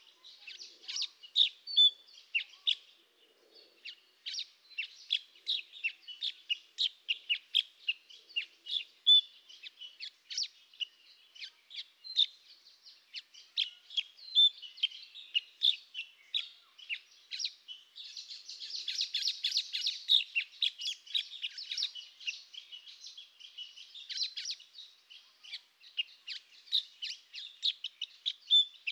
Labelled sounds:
Black Bulbul (Hypsipetes leucocephalus)